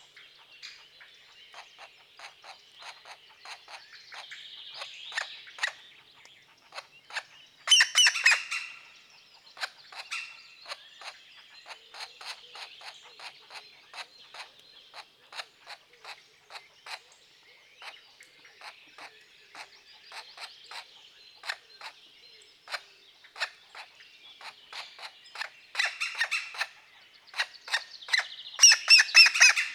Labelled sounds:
European Green Woodpecker (Picus viridis)